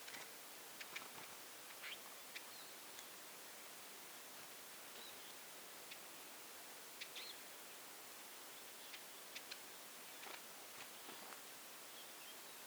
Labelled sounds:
Eurasian Siskin (Spinus spinus)